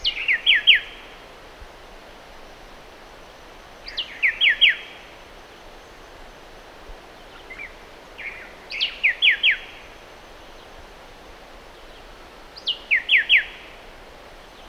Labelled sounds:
Long-billed Wren (Cantorchilus longirostris)